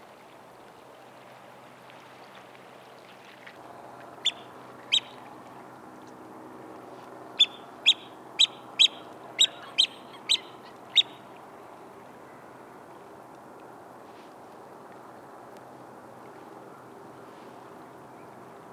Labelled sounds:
Eurasian Oystercatcher (Haematopus ostralegus)
- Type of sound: call